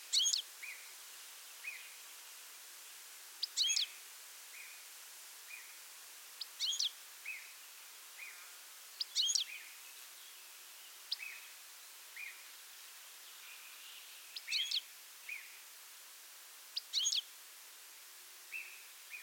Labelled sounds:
European Goldfinch (Carduelis carduelis)
- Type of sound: song